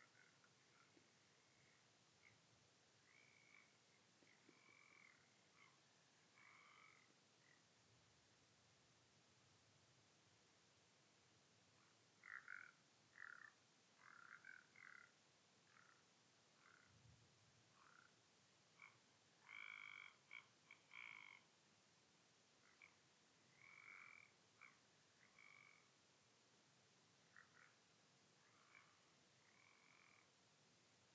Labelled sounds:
Rock Ptarmigan (Lagopus muta)